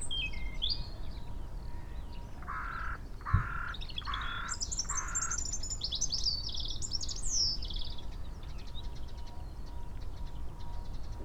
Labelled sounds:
European Robin (Erithacus rubecula)
- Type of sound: song